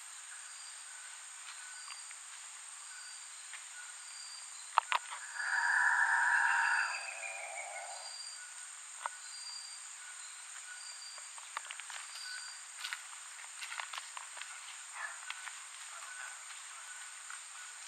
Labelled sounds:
Capuchinbird (Perissocephalus tricolor)
- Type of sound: call